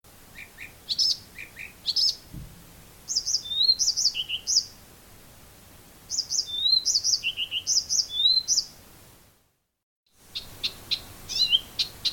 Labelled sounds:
Blyth's Reed Warbler (Acrocephalus dumetorum)
- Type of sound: imitation, song
- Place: Taipalsaari, South Karelia, Finland
- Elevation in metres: 75
- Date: 2021-06-26 00:00
- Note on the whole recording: Birds being mimicked: Merops apiaster 0:00, Hirundo rustica 0:01, Carpodacus erythryinus 0:11, Loxia curvirostra / pytyopsittacus 0:32, Muscicapa striata 0:42. Audio lines put together with Audacity